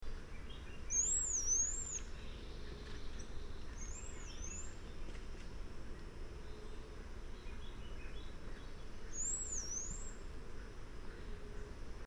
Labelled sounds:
Cabanis's Tanager (Tangara cabanisi)
- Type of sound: Song
- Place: Los Tarrales, Guatemala
- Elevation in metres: 1700
- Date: 2011-04-13 10:00
- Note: Shade coffee plantation